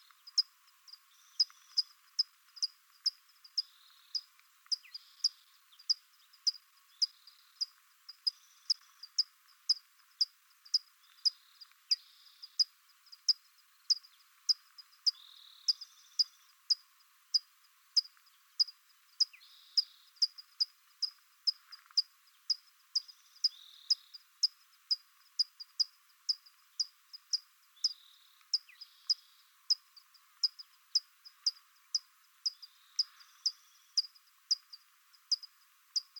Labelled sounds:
California Towhee (Melozone crissalis)
- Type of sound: call